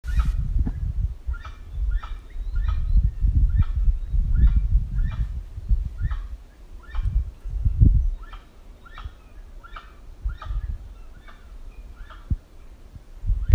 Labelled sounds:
Grey-headed Chachalaca (Ortalis cinereiceps)
- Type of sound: call
- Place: University of Georgia, Costa Rica
- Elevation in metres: 1100
- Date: 2017-09-08 07:00